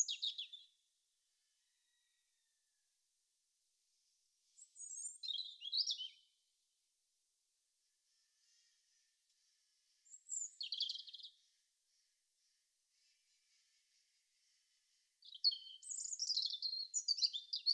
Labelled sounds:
European Robin (Erithacus rubecula)
- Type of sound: song